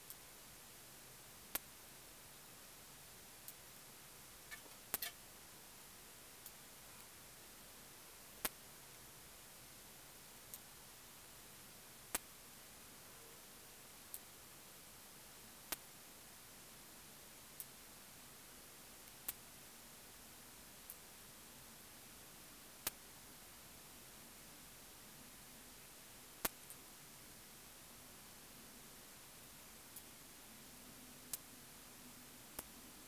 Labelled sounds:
Speckled Bush-cricket (Leptophyes punctatissima)
- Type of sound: calling song
- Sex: male
- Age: adult
- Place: Malden, Heumensoord, Netherlands
- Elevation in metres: 21
- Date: 1993-07-30
- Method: studio recording
- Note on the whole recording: mic-ingang,h.pass, 3m, roep, 20°C